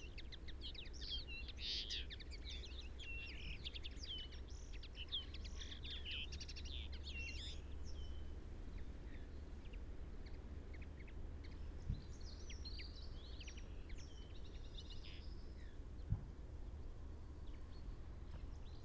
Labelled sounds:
Common Linnet (Linaria cannabina)
- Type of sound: song